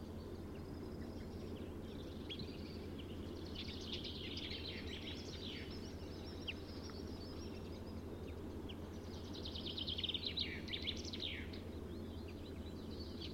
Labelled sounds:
Lesser Whitethroat (Curruca curruca)
- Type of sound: song